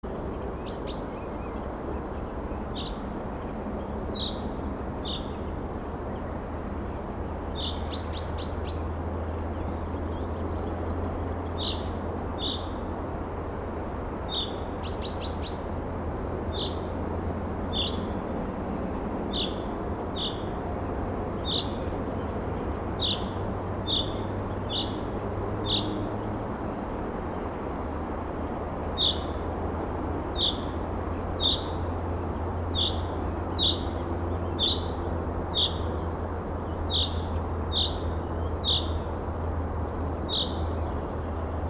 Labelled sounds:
Common Chaffinch (Fringilla coelebs)
- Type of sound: call, song
- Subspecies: coelebs
- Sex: male
- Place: Cheboksary, gorod Cheboksary, Республика Чувашская - Чувашия, Russian Federation
- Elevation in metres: 190
- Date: 2015-04-16 10:30